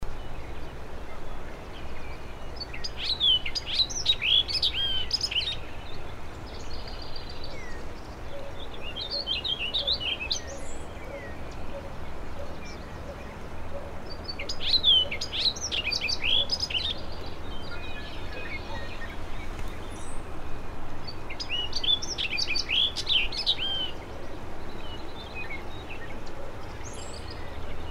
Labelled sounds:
Orchard Oriole (Icterus spurius)
- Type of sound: song
- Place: White Rocks/Dry Creek Trail Area, Boulder County, Colorado, United States
- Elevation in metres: 1500
- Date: 2015-05-31 07:05
- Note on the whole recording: Extended cut of natural songs (some variation in the sample) from peripatetic male moving around russian olives and cottonwoods along main trail near lake and watercourse